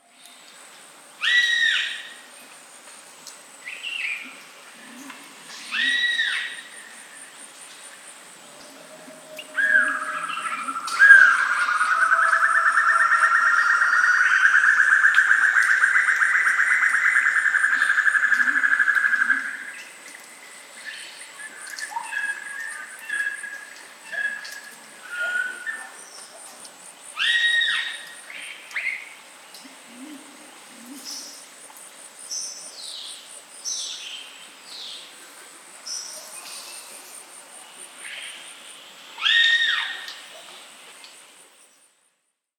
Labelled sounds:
Banded Broadbill (Eurylaimus javanicus)
- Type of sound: call, song
- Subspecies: friedmanni
- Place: near Pha Kluay Mai Campground, Khao Yai National Park, Nakhon Ratchasima, Thailand
- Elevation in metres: 700
- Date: 2016-04-26 08:30